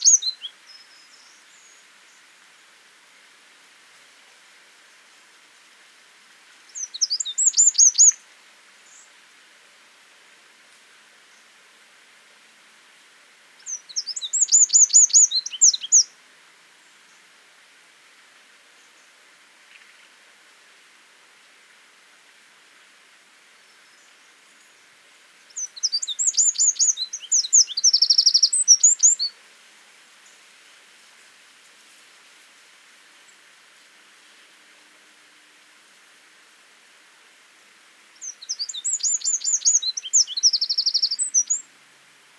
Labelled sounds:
Eurasian Wren (Troglodytes troglodytes)
- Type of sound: song